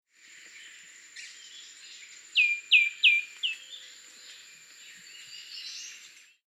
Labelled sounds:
White-winged Becard (Pachyramphus polychopterus)
- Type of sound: song
- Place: Esquinas lodge, Piedras Blancas NP, Puntarenas, Costa Rica
- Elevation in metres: 100
- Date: 2010-03-20 11:30